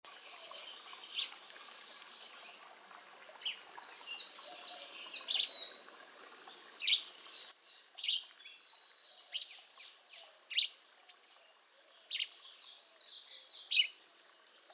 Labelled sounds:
Yellow-green Vireo (Vireo flavoviridis)
- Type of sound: song
- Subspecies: hypoleucus
- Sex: male
- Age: adult
- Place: San Bernardino National Wildlife Refuge, Cochise County, Arizona, United States
- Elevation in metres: 1100
- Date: 2023-06-24 08:05
- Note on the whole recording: in the canopy of tall cottonwoods; rare overshoot this far north; interval shortened at 1:31 for more from 0813 hours; best 0:39 to 1:29